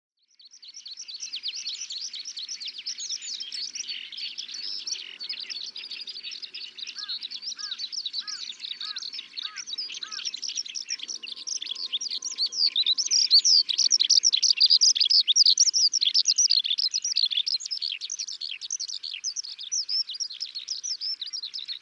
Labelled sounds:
Eurasian Skylark (Alauda arvensis)
- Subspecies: japonica